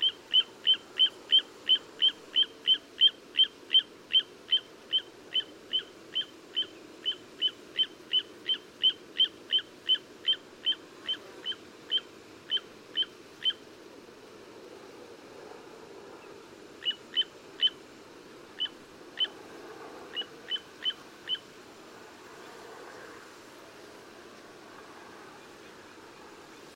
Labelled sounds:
Little Ringed Plover (Charadrius dubius)
- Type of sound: call